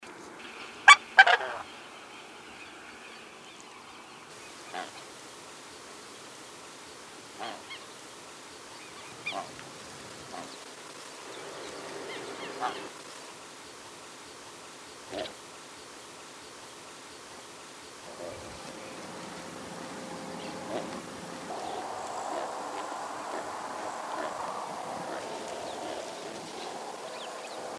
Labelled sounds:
Coscoroba Swan (Coscoroba coscoroba)
- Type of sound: call, song
- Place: Estação Ecológica do Banhado do Taim, Rio Grande, Rio Grande do Sul, Brazil
- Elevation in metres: 5
- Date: 2018-07-12 15:00